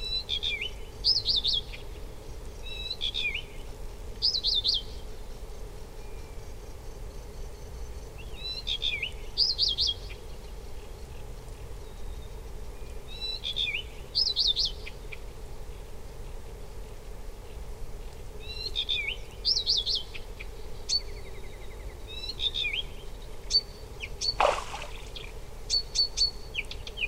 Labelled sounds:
Blyth's Reed Warbler (Acrocephalus dumetorum)